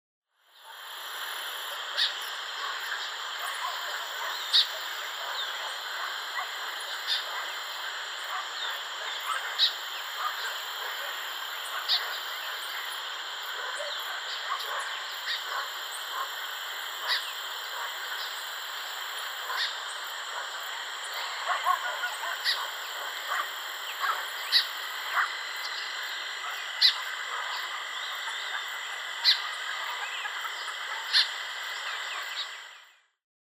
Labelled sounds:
Crimson-backed Tanager (Ramphocelus dimidiatus)
- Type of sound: call
- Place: Posada Turistica Kenisha, Matinica parte baja, Ibagué, Tolima, Colombia
- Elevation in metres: 1200
- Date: 2017-06-13 16:17